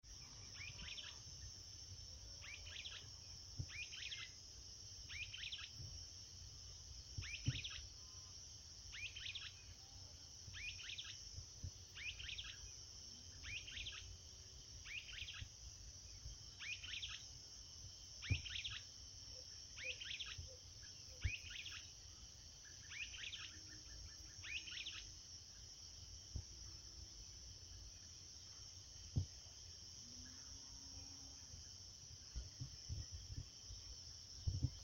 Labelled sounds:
Streaked Flycatcher (Myiodynastes maculatus)
- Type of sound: song
- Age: adult
- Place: Parque Nacional El Palmar, Colón, Entre Ríos, Argentina
- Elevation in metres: 30
- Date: 2018-11-18 06:30